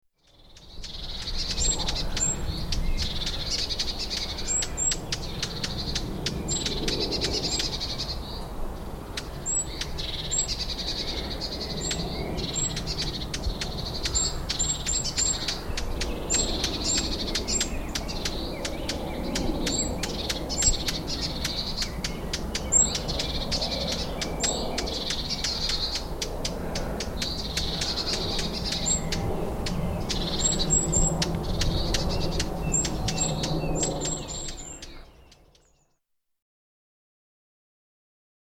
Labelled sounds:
Eurasian Blackcap (Sylvia atricapilla)
- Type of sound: alarm call
- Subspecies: atricapilla
- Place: Old Woking, Surrey, England, United Kingdom
- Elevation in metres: 20
- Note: All birds alarm calling at the presence of a cat